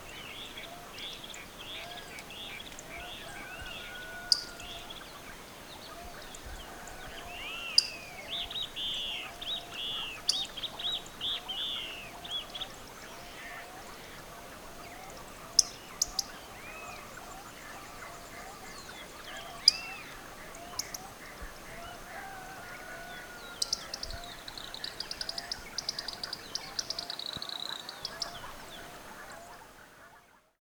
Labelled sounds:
Fork-tailed Flycatcher (Tyrannus savana)